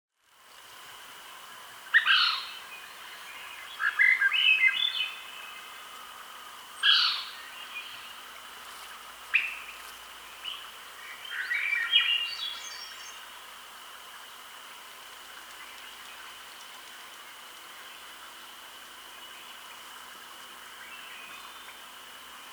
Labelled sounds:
Swainson's Thrush (Catharus ustulatus)
- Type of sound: call, song
- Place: Cobscook Bay State Park (near Dennysville), Washington County, Maine, United States
- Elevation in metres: 20
- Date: 2012-05-21 08:33